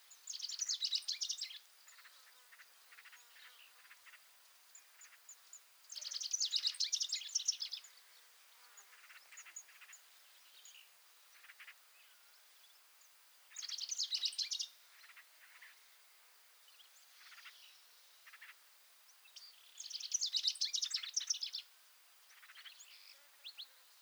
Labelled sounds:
Rufous-crowned Sparrow (Aimophila ruficeps)
- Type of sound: song